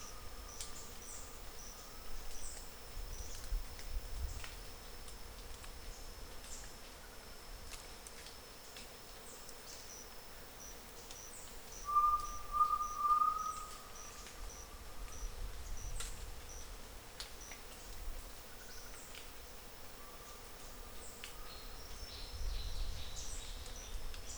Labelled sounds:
Undulated Tinamou (Crypturellus undulatus)
- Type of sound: song